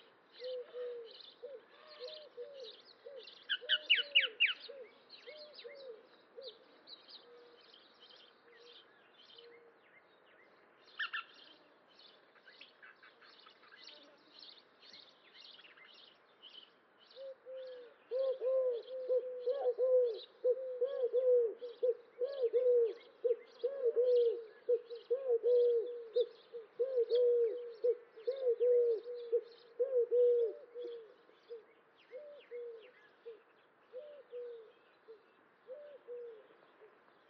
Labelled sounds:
Eurasian Collared Dove (Streptopelia decaocto)